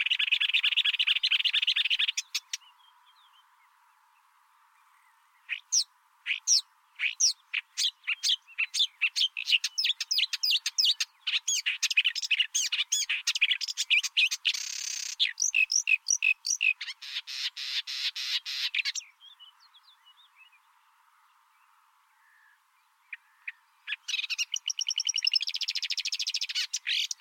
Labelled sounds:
Marsh Warbler (Acrocephalus palustris)
- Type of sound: song